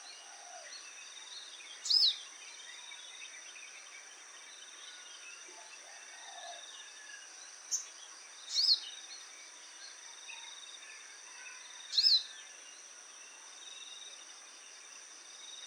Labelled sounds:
Olive-backed Sunbird (Cinnyris jugularis)
- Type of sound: song
- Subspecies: ornatus
- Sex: male
- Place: Tegenungan, Sukawati, Gianyar Regency, Bali, Indonesia
- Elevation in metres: 70
- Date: 2022-06-07 06:30
- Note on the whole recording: Perched on regular early morning song post in garden in agricultural area. Normalised, 8dB NR, 12dB HP 1kHz